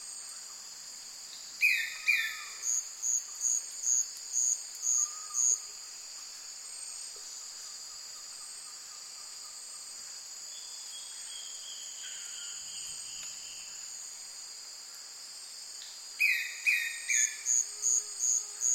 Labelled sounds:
Brownish Twistwing (Cnipodectes subbrunneus)
- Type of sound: song
- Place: Alto Japurá, margem esquerda., Brazil
- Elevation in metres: 120
- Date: 2014-09-16 08:00